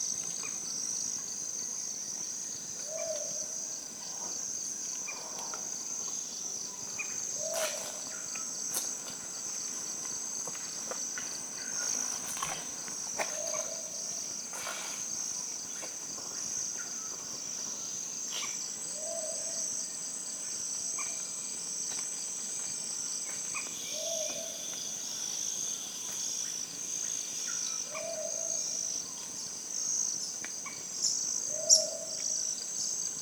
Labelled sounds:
Pompadour Cotinga (Xipholena punicea)
- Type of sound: call
- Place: Manacapuru, Amazonas, Brazil
- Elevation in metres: 40
- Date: 2019-08-13 09:30